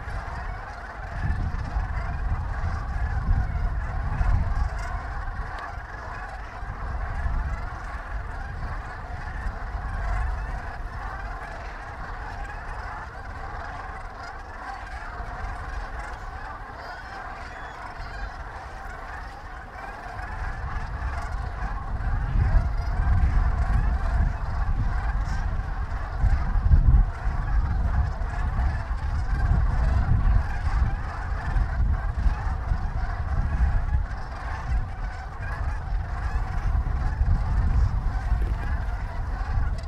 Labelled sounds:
Brant Goose (Branta bernicla)
- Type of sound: call